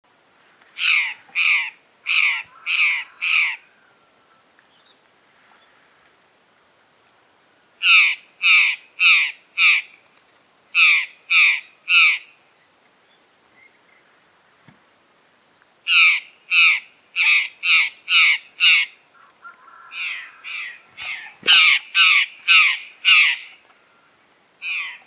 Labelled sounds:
Curl-crested Jay (Cyanocorax cristatellus)
- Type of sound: song
- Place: Santa Rita do Novo Destino, Goiás, Chácara Jayrson, Brazil
- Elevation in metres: 500
- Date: 2018-06-29 6:41